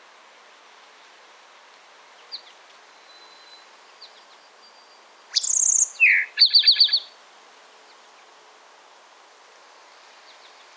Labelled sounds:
Eastern Towhee (Pipilo erythrophthalmus)